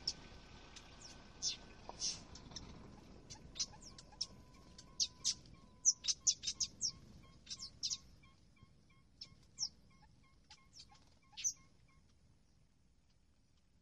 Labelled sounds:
Black-headed Weaver (Ploceus melanocephalus)